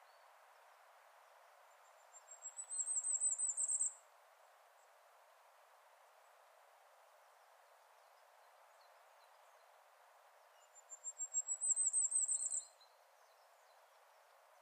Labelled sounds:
Common Firecrest (Regulus ignicapilla)
- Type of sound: song
- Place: Gmina Żytno (near Pukarzów), Powiat radomszczański, Województwo łódzkie, Poland
- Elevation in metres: 220
- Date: 2024-04-01 13:00